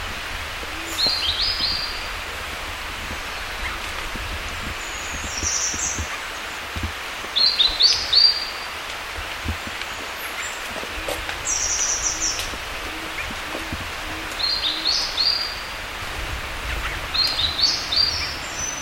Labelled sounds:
Citrine Canary-flycatcher (Culicicapa helianthea)
- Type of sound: song
- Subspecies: helianthea
- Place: Lore Lindu National Park, Sulawesi, Indonesia
- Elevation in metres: 1900
- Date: 2013-09-28 10:00